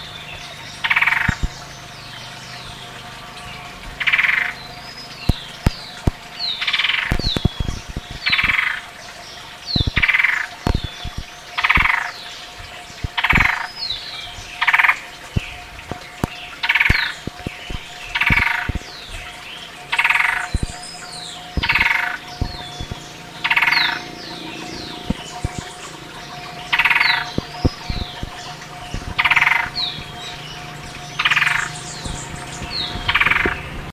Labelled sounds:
Slaty Spinetail (Synallaxis brachyura)
- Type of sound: song